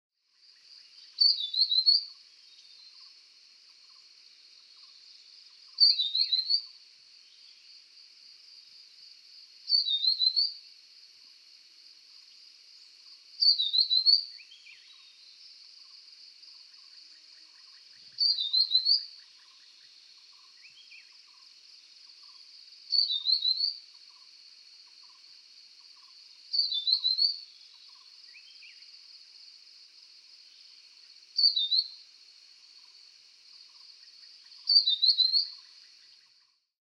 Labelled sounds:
Grey-headed Canary-flycatcher (Culicicapa ceylonensis)
- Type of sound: song
- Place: Base of new road to Fraser's Hill. The Gap, Pahang, Malaysia
- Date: 2014-05-28 08:00